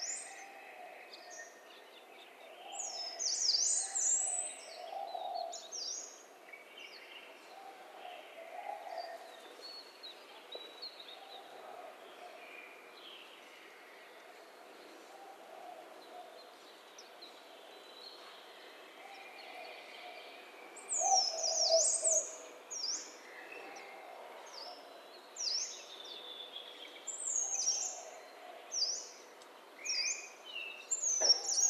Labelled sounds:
Yellow-browed Warbler (Phylloscopus inornatus)